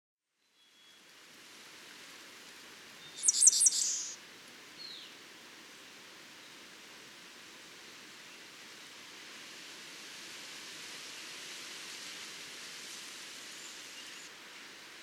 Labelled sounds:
Peg-billed Finch (Acanthidops bairdi)
- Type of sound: song
- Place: Sendero los Quetzales (Cerro Punta side), Panama
- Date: 2015-03-02 9:00